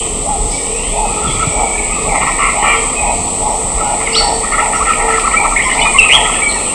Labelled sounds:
Fischer's Turaco (Tauraco fischeri)
- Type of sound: song
- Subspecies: zanzibaricus
- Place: Jozani Forest NP, Kusini, Unguja South Region, Tanzania
- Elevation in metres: 20
- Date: 2021-01-07 07:11